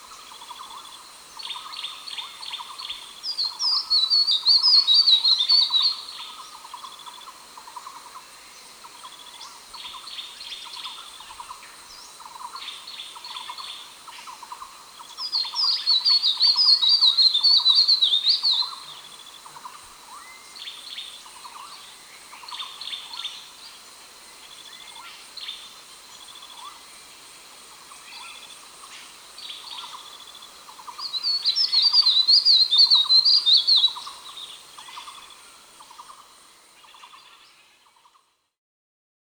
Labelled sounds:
Verditer Flycatcher (Eumyias thalassinus)
- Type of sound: song